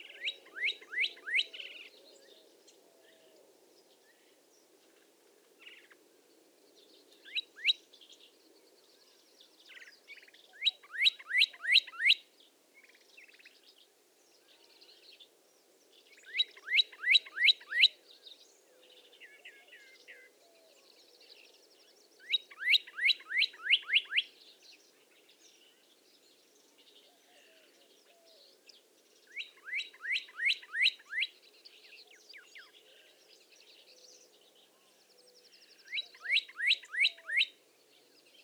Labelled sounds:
Pyrrhuloxia (Cardinalis sinuatus)
- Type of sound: song